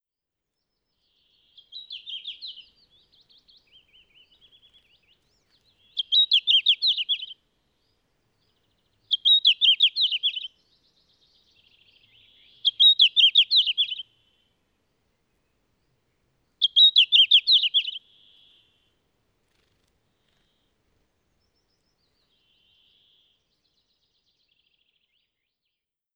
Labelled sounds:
Red-flanked Bluetail (Tarsiger cyanurus)
- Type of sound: song
- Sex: male
- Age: adult
- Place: Stutvattenberget, Sweden
- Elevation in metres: 650
- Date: 2021-06-24 20:06